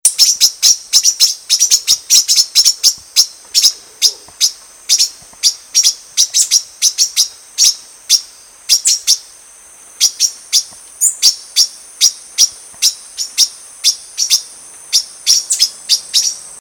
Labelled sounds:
Tawny-crested Tanager (Tachyphonus delatrii)
- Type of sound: call
- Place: Sendero El Valle - Utria (first part), Colombia
- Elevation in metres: 30
- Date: 2014-03-06